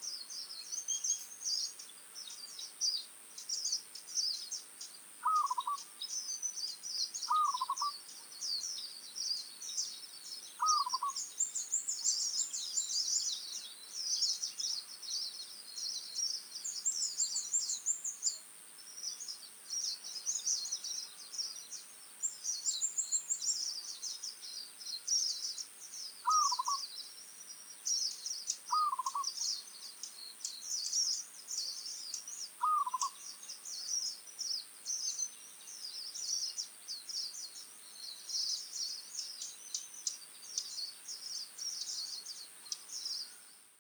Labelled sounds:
Swinhoe's White-eye (Zosterops simplex)
- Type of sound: call